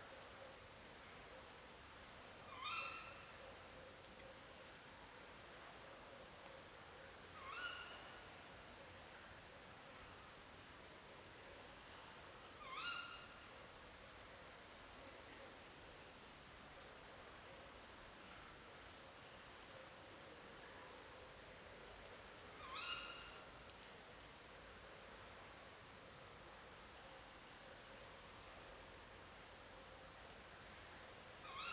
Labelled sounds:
Tawny Owl (Strix aluco)